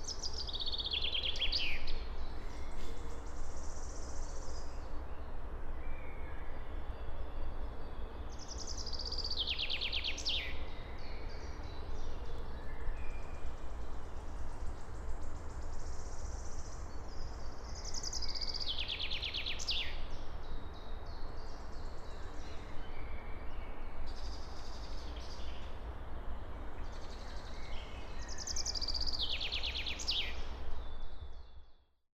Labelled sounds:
Common Chaffinch (Fringilla coelebs)